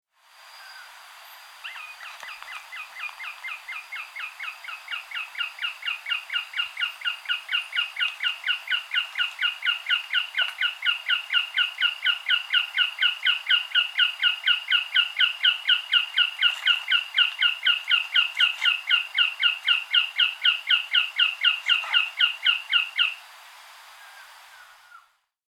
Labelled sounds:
Magdalena Tapaculo (Scytalopus rodriguezi)
- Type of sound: song
- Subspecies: yariguiorum
- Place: RNA Reinita Cielo Azul, San Vicente de Chucurí, Santander, Colombia, 1900m, N
- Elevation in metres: 1900
- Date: 2011-01-31 10:00